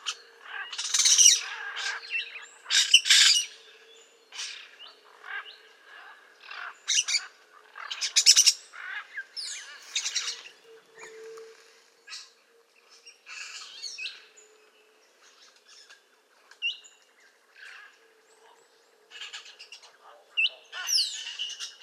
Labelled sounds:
Mexican Cacique (Cassiculus melanicterus)
- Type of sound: call